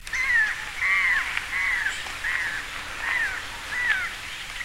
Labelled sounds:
Sinaloa Crow (Corvus sinaloae)
- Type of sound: call
- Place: La Noria Road, Sinaloa, Mexico
- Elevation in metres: 0
- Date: 2002-04-05 07:30
- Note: ID certainty 100%. (Archiv. tape 146 side B track 39 seq. A)